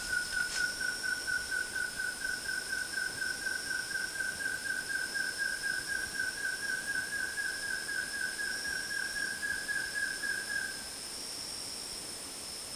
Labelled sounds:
Chestnut-bellied Partridge (Arborophila javanica)
- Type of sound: duet, song
- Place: Cibodas, Jawa Barat, Indonesia
- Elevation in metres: 1600
- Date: 1997-11-18 14:00
- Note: Two birds in distance, in area of fallen trees and wild bananas, inside primarry forest